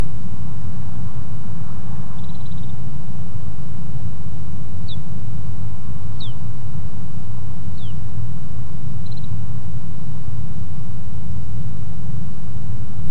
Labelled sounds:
Snow Bunting (Plectrophenax nivalis)
- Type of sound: flight call
- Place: Tory Island, County Donegal, County Donegal, Ireland
- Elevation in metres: 10
- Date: 2021-10-15 08:30